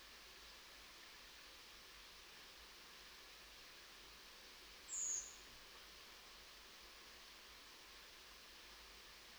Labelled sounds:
Redwing (Turdus iliacus)
- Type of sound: nocturnal flight call
- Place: Rosslare Harbour, Wexford, County Wexford, Ireland
- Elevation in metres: 20
- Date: 2024-03-02 23:00